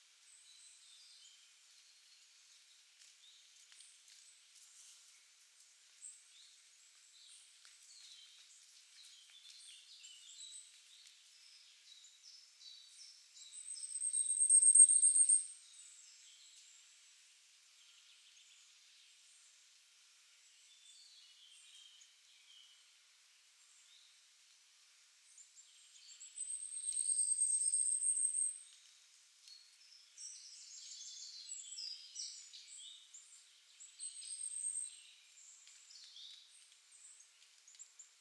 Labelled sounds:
Common Firecrest (Regulus ignicapilla)